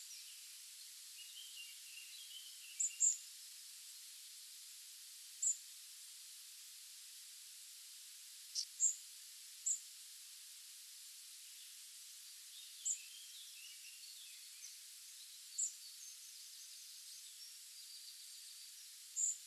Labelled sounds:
Eurasian Wren (Troglodytes troglodytes)
- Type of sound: begging call